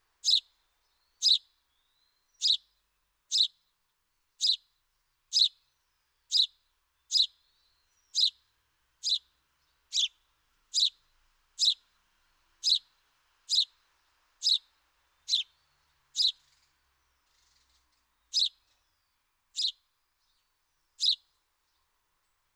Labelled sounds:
House Sparrow (Passer domesticus)
- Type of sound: song